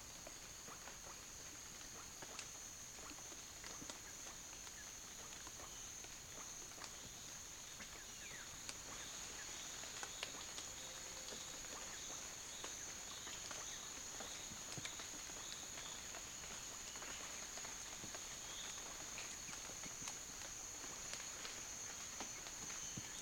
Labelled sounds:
Salvin's Curassow (Mitu salvini)
- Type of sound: call